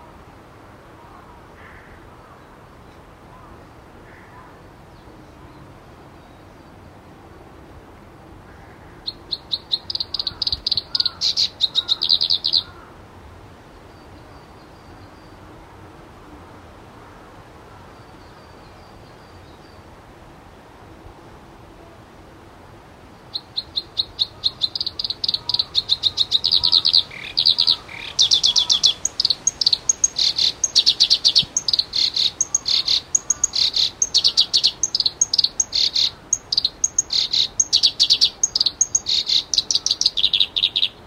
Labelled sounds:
Black-browed Reed Warbler (Acrocephalus bistrigiceps)
- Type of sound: song